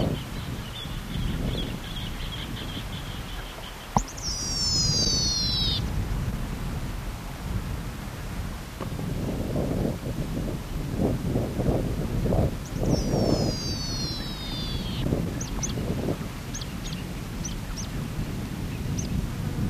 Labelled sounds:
Yellowish Pipit (Anthus lutescens)
- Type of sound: song